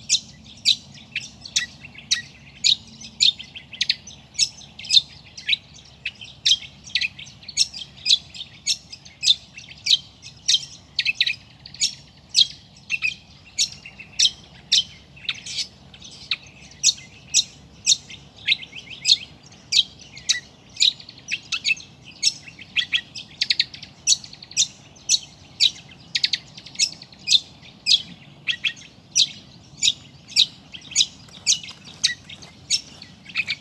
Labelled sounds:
Brown Honeyeater (Lichmera indistincta)
- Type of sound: dawn song